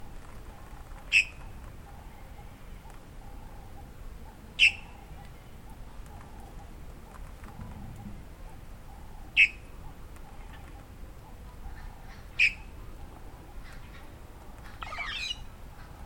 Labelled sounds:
White-headed Buffalo Weaver (Dinemellia dinemelli)
- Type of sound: call
- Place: Manyoni, Singida, Tanzania
- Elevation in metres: 1400
- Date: 2014-07-23 17:10